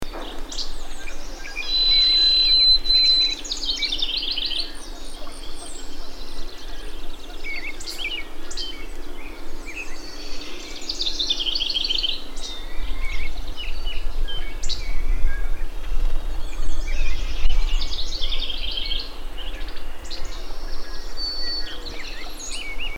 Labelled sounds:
Harris's Sparrow (Zonotrichia querula)
- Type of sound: km south of Fishing Lake, SK song
- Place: Canada
- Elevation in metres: 3
- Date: 2013-05-19 08:58